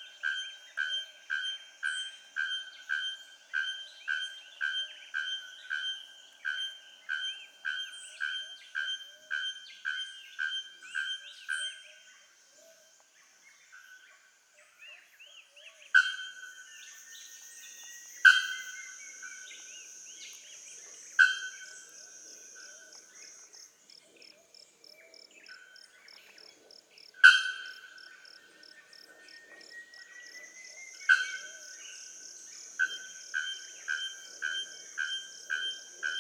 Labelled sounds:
Bare-throated Bellbird (Procnias nudicollis)
- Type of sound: canto